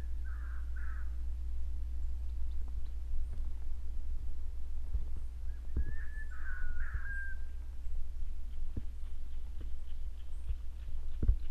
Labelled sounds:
Chestnut-crowned Antpitta (Grallaria ruficapilla)